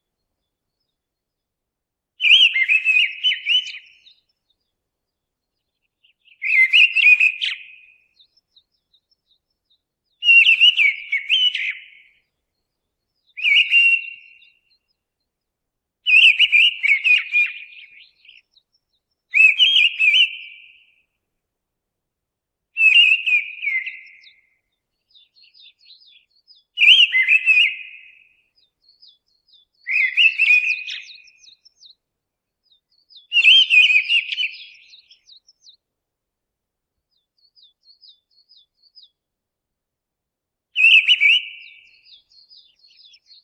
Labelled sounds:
Mistle Thrush (Turdus viscivorus)
- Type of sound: song